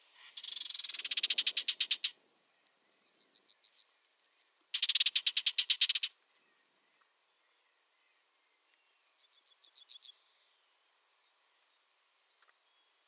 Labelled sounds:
Barred Warbler (Curruca nisoria)
- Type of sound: call
- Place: Türju, Saaremaa Parish, Saare maakond, Estonia
- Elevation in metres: 0
- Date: 2020-07-10 10:00